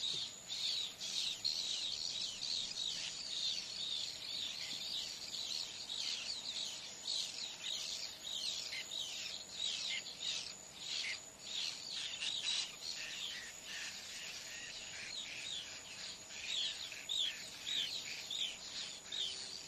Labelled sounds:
Whiskered Tern (Chlidonias hybrida)